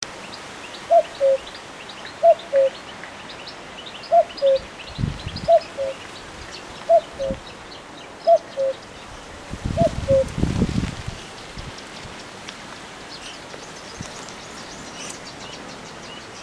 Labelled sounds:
Common Cuckoo (Cuculus canorus)
- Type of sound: song
- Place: Novocheboksarsk, gorod Novocheboksarsk, Chuvashia, Russian Federation
- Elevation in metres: 80
- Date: 2015-06-05 09:30